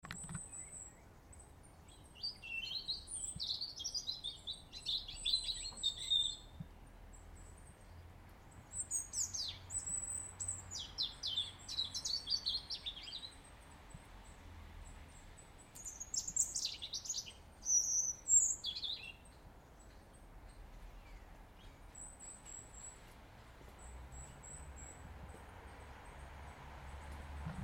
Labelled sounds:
European Robin (Erithacus rubecula)
- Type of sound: song
- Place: Toulouse, Haute-Garonne, Midi-Pyrénées, France
- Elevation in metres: 180
- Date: 2015-11-11 16:30
- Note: raw record; urban garden with oaks (still with leaves); sun and 13°C; weak wind (<5km/h)